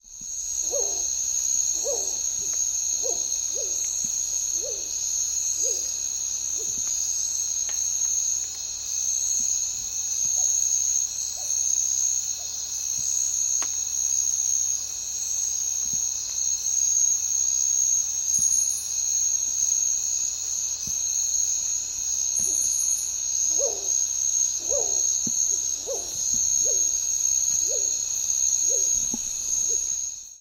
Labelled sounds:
Mottled Owl (Strix virgata)
- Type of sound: call
- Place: Tikal National Park, old airstrip, Peten, Guatemala
- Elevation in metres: 240
- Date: 2018-07-29 20:00
- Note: Pair close together, calling to each other; one seen well. Several other birds more distant at the same time